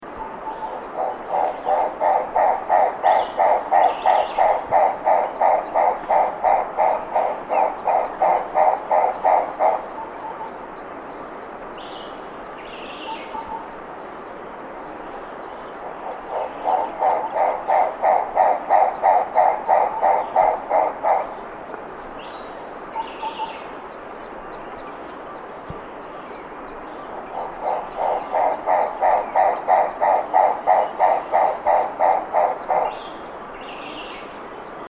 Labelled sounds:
Knysna Turaco (Tauraco corythaix)
- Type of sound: song
- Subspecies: corythaix
- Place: Oribi Gorge Nature Reserve, South Africa
- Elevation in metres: 220
- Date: 2010-01-09 10:00